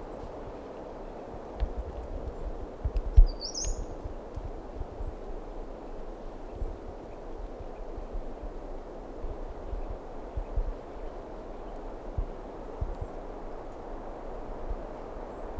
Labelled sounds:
Cabanis's Wren (Cantorchilus modestus)
- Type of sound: song